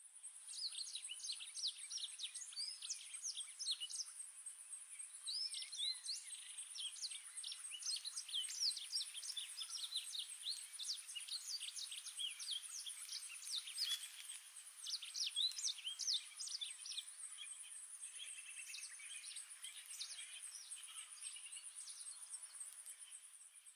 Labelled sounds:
White-rumped Seedeater (Crithagra leucopygia)
- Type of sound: song
- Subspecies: riggenbachi
- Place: Lac Rose, Rufisque, Senegal
- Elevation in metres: 2
- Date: 2015-08-08 19:00